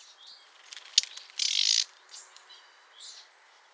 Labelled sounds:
Sedge Warbler (Acrocephalus schoenobaenus)
- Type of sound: call, flight call
- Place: Les Bréviaires, Yvelines, Île-de-France, France
- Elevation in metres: 170
- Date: 2019-08-03 06:30